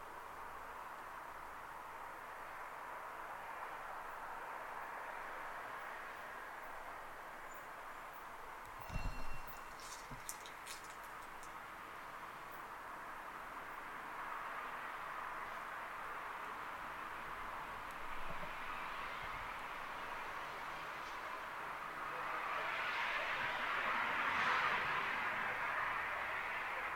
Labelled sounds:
Tawny Owl (Strix aluco)
- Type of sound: subsong